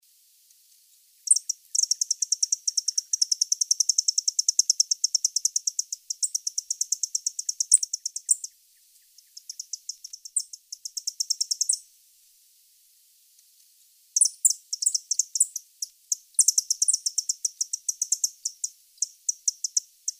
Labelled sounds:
Tumbes Sparrow (Rhynchospiza stolzmanni)
- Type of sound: alarm call?
- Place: El Tocto track, Lambayeque, Peru
- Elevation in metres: 140
- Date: 2011-01-07